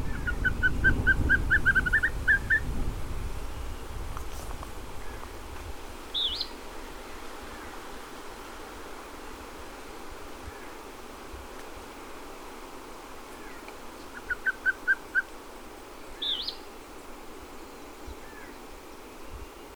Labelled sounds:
Wing-barred Piprites (Piprites chloris)
- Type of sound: song